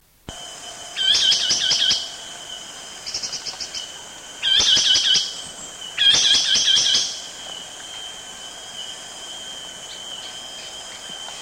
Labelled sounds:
Charlotte's Bulbul (Iole charlottae)
- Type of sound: song
- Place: Sabah; Danum Valley, Rhino Ridge, Malaysia
- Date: 1990-09-26